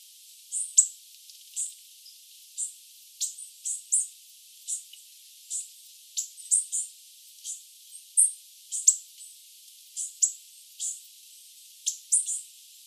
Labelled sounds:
Grey-hooded Bush Tanager (Cnemoscopus rubrirostris)
- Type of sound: call
- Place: Cajanuma, Podocarpus NP, Ecuador
- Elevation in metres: 2500
- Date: 2014-12-18 10:00
- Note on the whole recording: calls of 2 birds in a mixed flock